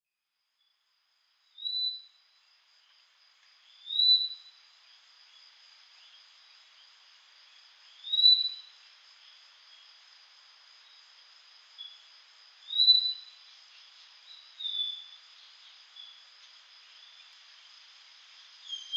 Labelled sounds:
White-crowned Robin-Chat (Cossypha albicapillus)
- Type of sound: call
- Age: adult
- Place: Senegambia Hotel Garden, Serrekunda, Gambia
- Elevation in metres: 0
- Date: 2021-11-21 06:48